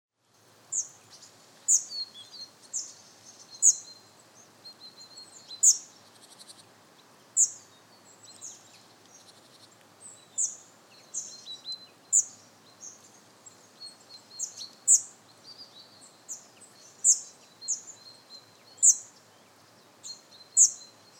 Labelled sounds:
Spotted Flycatcher (Muscicapa striata)
- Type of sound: call
- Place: Holmudden, Gotland, Sweden
- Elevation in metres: 0
- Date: 2011-08-27 07:15